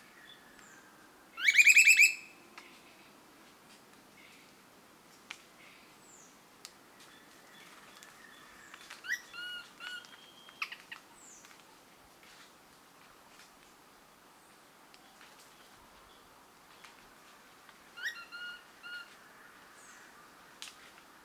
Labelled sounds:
Grey-hooded Attila (Attila rufus)